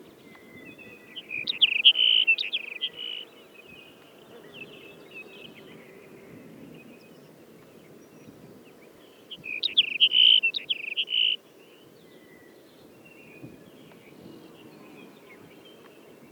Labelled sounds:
Sagebrush Sparrow (Artemisiospiza nevadensis)
- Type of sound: song